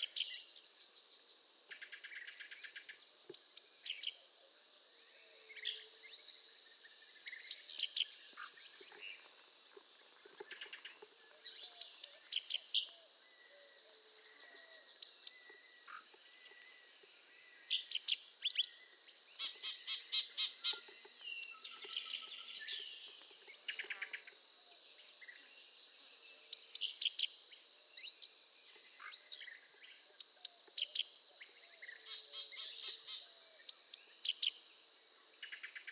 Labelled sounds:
Five-striped Sparrow (Amphispizopsis quinquestriata)
- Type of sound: song